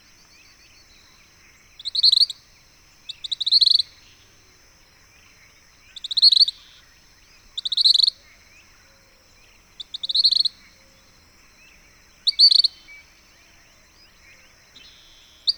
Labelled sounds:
Grey Kingbird (Tyrannus dominicensis)
- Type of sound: dawn song